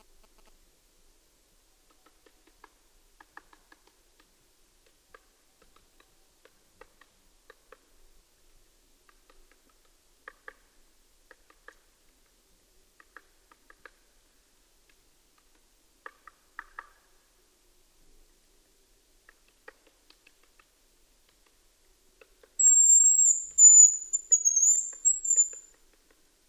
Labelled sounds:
Hazel Grouse (Tetrastes bonasia)
- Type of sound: song